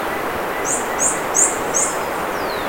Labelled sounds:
Hooded Mountain Tanager (Buthraupis montana)
- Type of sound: flight call
- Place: Cajamarca, Tolima, Colombia
- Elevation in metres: 2900
- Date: 2013-03-20 16:30